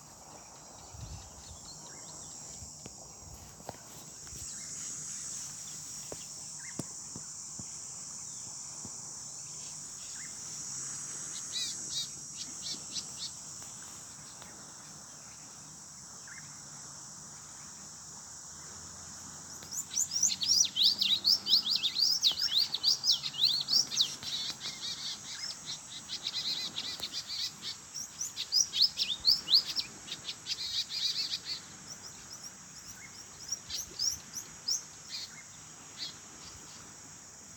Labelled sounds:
Rufous-banded Honeyeater (Conopophila albogularis)
- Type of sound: song